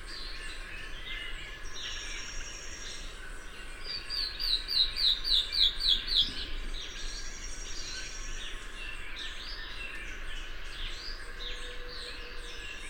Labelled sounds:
Star-throated Antwren (Rhopias gularis)
- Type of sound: song